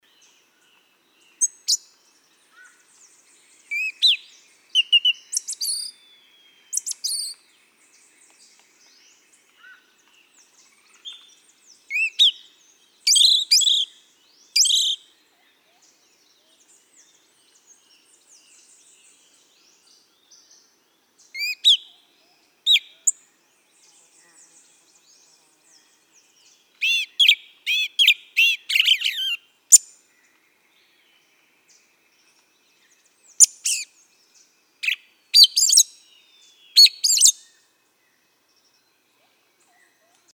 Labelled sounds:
Yellow-legged Thrush (Turdus flavipes)
- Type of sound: song
- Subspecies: flavipes
- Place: Boa Nova, BA - wet forest, Brazil
- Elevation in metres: 825
- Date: 2001-11-08 07:08
- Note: Humid forest. Male